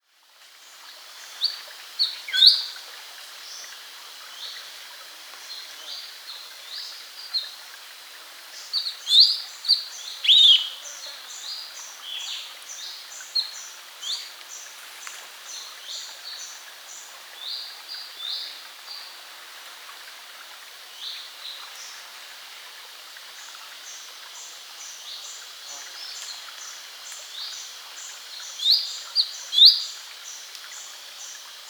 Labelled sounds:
Yellow-throated Leafbird (Chloropsis palawanensis)
- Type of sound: song
- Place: Cayulo Streamside Trail, near Puerto Princesa, Palawan, MIMAROPA, Philippines
- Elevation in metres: 30
- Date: 2024-03-20 09:29